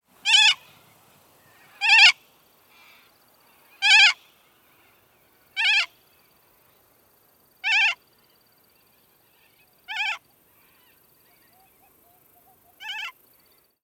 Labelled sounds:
Little Corella (Cacatua sanguinea)
- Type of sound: call
- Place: Karumba, Carpentaria Shire, Queensland, Australia
- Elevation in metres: 0
- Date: 2022-02-03 18:30